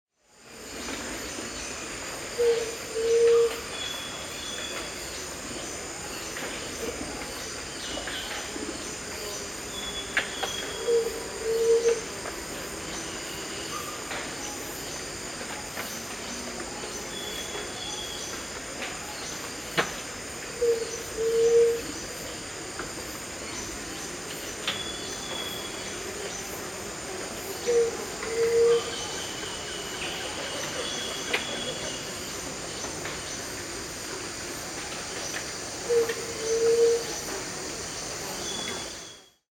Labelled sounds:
Scarlet-breasted Fruit Dove (Ptilinopus bernsteinii)
- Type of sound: song
- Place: Weda, Central Halmahera, North Maluku, Indonesia
- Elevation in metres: 80
- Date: 2019-09-01 08:30